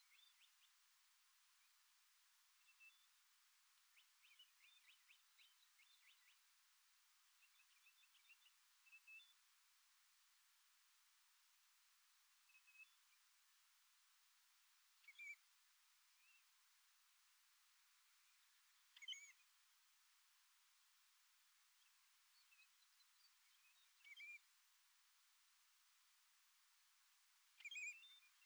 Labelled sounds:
American Golden Plover (Pluvialis dominica)
- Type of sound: call, song
- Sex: male
- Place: Carcross, Yukon, Canada
- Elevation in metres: 1600
- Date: 2022-07-03 06:00